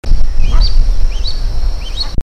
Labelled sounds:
Brazilian Teal (Amazonetta brasiliensis)
- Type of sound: flight call
- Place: PROCOSARA, PN San Rafael, Paraguay
- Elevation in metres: 300
- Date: 2007-03-18